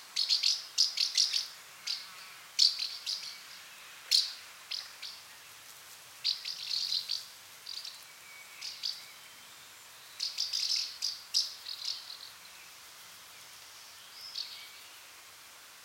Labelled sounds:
Common House Martin (Delichon urbicum)
- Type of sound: call